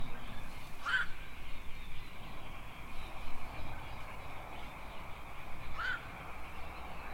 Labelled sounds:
Black-crowned Night Heron (Nycticorax nycticorax)
- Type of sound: flight call
- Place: Tiebelmündung, Steindorf am Ossiacher See, Feldkirchen, Kärnten, Austria
- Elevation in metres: 500
- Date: 2020-06-07 21:21